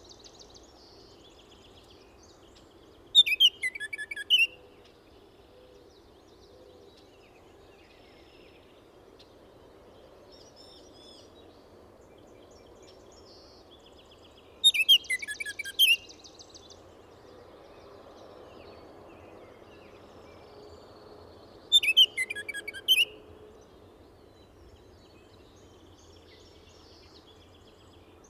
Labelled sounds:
Baltimore Oriole (Icterus galbula)
- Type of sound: song